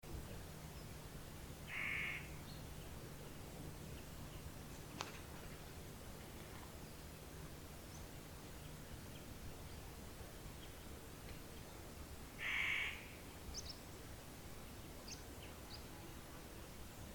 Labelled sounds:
Spotted Nutcracker (Nucifraga caryocatactes)
- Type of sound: call
- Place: Helsinki, Santahamina, Finland
- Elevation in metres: 10
- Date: 2023-09-15 08:44